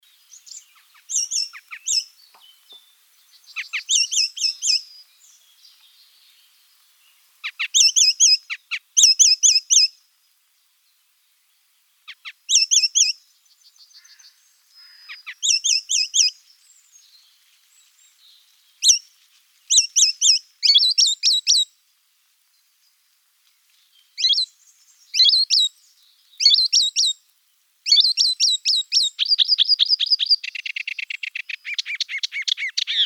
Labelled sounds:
Icterine Warbler (Hippolais icterina)
- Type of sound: song
- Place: Broye-Aubigney-Montseugny, Haute-Saône, Bourgogne Franche-Comté, France
- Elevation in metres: 200
- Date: 1984-05-13 07:30